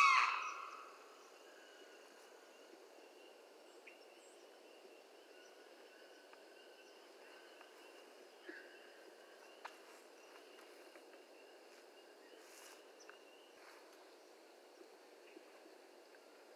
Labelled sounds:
Limpkin (Aramus guarauna)
- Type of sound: call